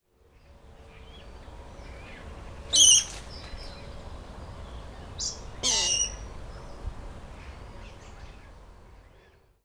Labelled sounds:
Water Rail (Rallus aquaticus)
- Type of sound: call
- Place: Tychy, Tychy, śląskie, Poland
- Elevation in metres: 260
- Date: 2019-06-09 06:32
- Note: City park with ponds, ZOOM H1n